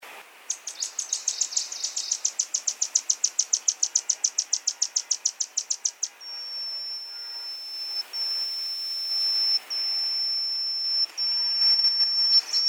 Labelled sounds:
Yellow-bellied Bush Warbler (Horornis acanthizoides)
- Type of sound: call, song
- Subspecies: acanthizoides
- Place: Wu Yi-Peng, Sichuan, China
- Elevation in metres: 2300
- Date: 2006-04-24 10:00
- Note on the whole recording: One of the coolest bird songs I've ever heard!